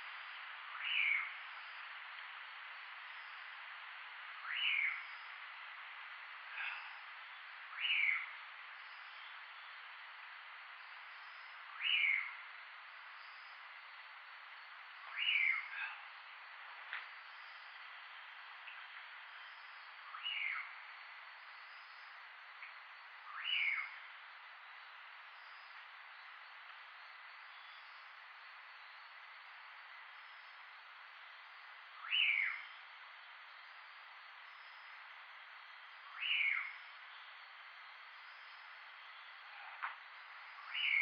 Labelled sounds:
Pauraque (Nyctidromus albicollis)